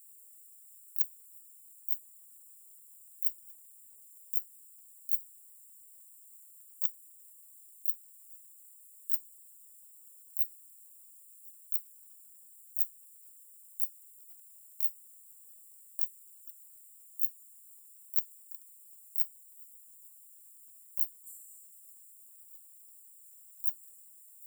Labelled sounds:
Mediterranean Katydid (Phaneroptera nana)
- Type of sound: courtship song